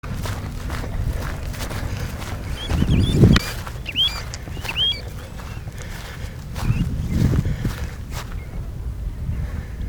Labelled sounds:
Pacific Golden Plover (Pluvialis fulva)
- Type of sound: call
- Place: tx. Ninh Hòa, Vạn Ninh District, Khánh Hòa, Vietnam
- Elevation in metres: 0
- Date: 2016-01-02 08:00